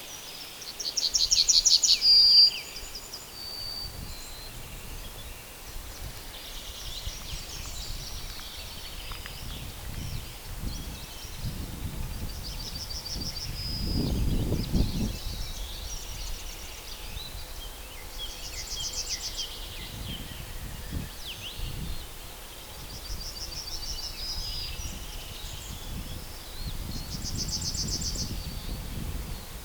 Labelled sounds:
Yellowhammer (Emberiza citrinella)
- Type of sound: song
- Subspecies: citrinella
- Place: Kúty, Senica District, Trnava Region, Slovakia
- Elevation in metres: 150
- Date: 2017-06-18 09:30